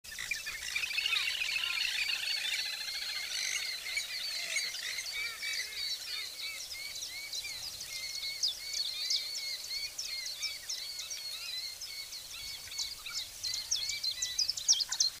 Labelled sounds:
Little Grebe (Tachybaptus ruficollis)
- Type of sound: call, song
- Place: brazo del este, sevilla, andalucía, Spain
- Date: 2016-01-22